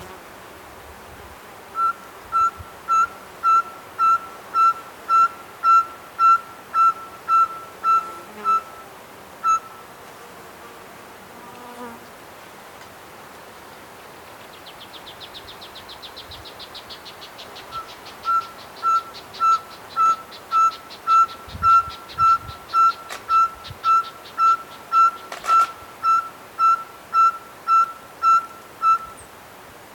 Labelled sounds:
Yungas Pygmy Owl (Glaucidium bolivianum)
- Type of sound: song